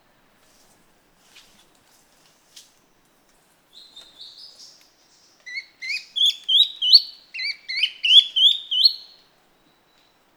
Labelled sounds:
Grey-throated Leaftosser (Sclerurus albigularis)
- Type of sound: song